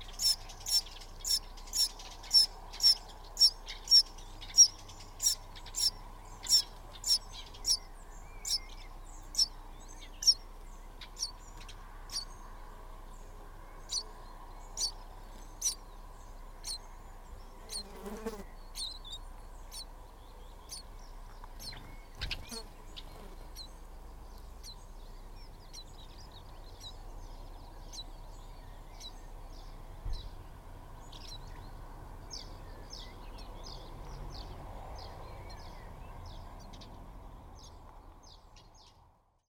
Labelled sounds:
Common Starling (Sturnus vulgaris)
- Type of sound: begging call